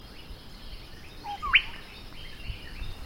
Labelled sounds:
Whiskered Wren (Pheugopedius mystacalis)
- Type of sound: call
- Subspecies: mystacalis
- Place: Corona de Oro Road, Molleturo, Cuenca, Azuay, Ecuador
- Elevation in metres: 1100
- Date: 2020-02-13 07:35